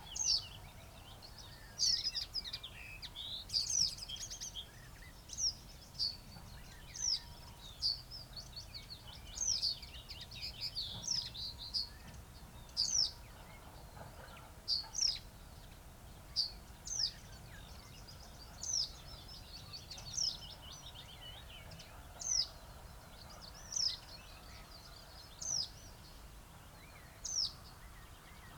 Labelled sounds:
Western Yellow Wagtail (Motacilla flava)